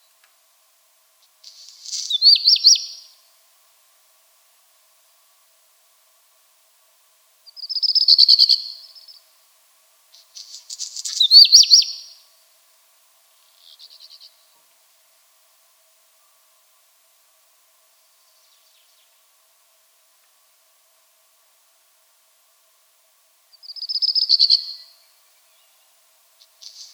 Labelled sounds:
Black Redstart (Phoenicurus ochruros)
- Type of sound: song